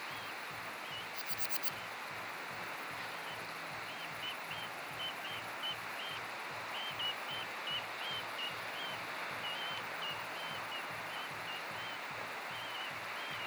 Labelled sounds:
Dunlin (Calidris alpina)